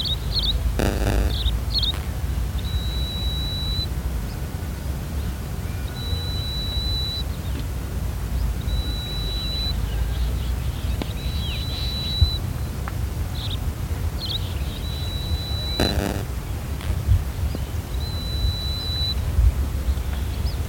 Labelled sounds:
Ashy-crowned Sparrow-Lark (Eremopterix griseus)